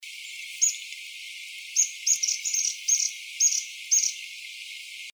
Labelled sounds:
Torrent Tyrannulet (Serpophaga cinerea)
- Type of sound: song
- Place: Vereda Alto Vergel, Colombia
- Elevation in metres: 1900
- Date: 2020-09-14 07:30